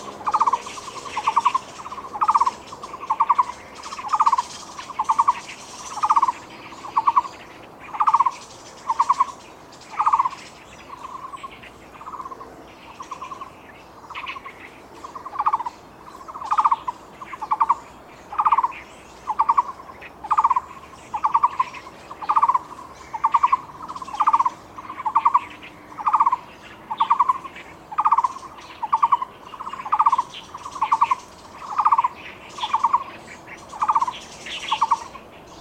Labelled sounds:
Taiwan Barbet (Psilopogon nuchalis)
- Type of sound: song